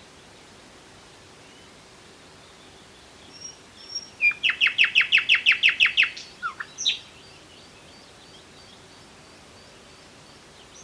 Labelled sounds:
Thrush Nightingale (Luscinia luscinia)
- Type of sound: song